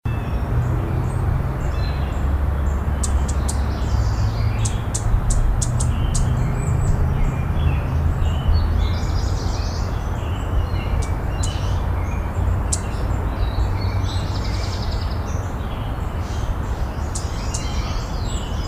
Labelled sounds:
Black-and-white Warbler (Mniotilta varia)
- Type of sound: call
- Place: Palmyra, NJ, United States
- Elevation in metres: 10
- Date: 2007-05-08